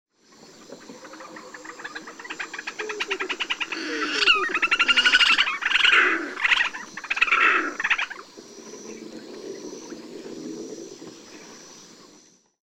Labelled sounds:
Black Crake (Zapornia flavirostra)